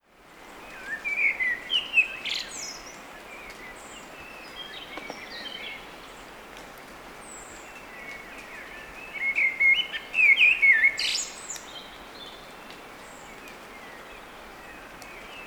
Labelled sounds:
Common Blackbird (Turdus merula)
- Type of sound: song
- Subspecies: cabrerae
- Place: Madeira, Portugal
- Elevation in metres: 800
- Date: 2016-04-29 18:05